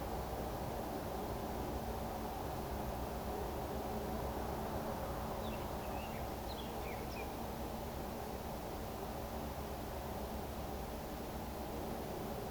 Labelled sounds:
Eurasian Blackcap (Sylvia atricapilla)
- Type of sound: nocturnal flight call
- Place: Great Britain (near Ashton-in-Makerfield), Greater Manchester, England, United Kingdom
- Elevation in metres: 50
- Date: 2021-05-11 03:06
- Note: Recorded on unattended Olympus LS-P4 in suburban garden. Garden is small so song would be very loud if in garden, or with much echo if in adjacent gardens, so must be singing in flight